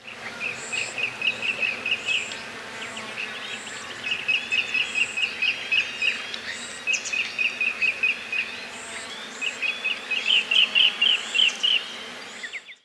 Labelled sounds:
Rainbow Bee-eater (Merops ornatus)
- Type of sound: flight call
- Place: Wyperfeld National Park (near Yaapeet), Victoria, Australia
- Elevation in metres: 80
- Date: 2014-10-11 07:30